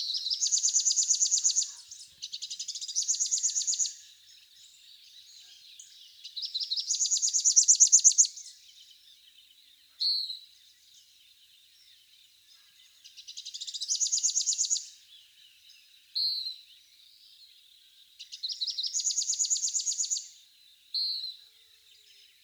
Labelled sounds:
Rufous-capped Warbler (Basileuterus rufifrons)
- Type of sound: song
- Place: San Pablo Etla, Oaxaca, Mexico
- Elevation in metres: 1700
- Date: 2021-05-25 07:00